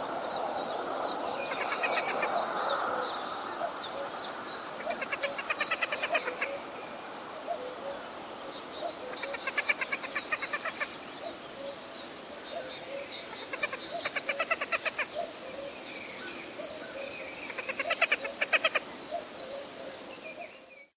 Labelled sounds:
Hen Harrier (Circus cyaneus)
- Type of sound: flight call